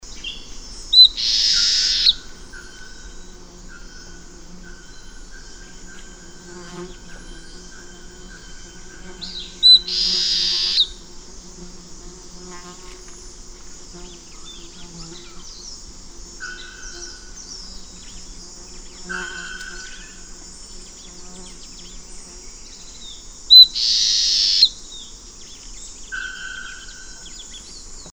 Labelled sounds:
Ochre-rumped Antbird (Drymophila ochropyga)
- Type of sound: song
- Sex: male
- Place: Serra do Mar State Park. Santa Virgínia, Brazil
- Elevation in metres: 900
- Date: 2001-08-28 11:31